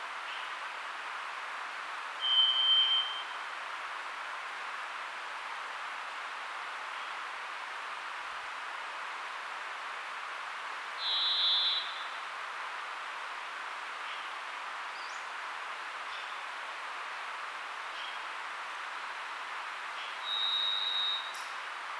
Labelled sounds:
Varied Thrush (Ixoreus naevius)
- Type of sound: song